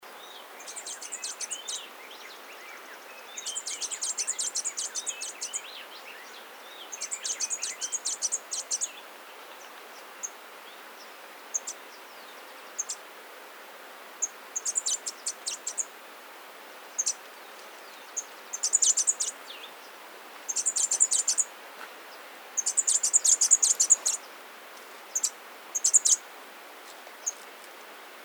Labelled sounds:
Cinereous Conebill (Conirostrum cinereum)
- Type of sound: song
- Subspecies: cinereum
- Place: Huancayo-Pariahuanca road near Chilifruta, Junín, Peru
- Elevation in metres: 3300
- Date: 2008-05-01 07:13